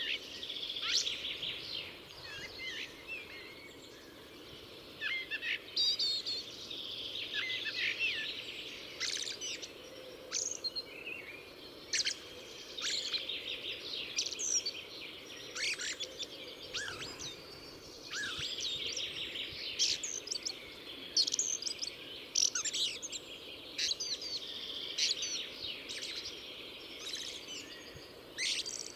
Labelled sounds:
Common Blackbird (Turdus merula)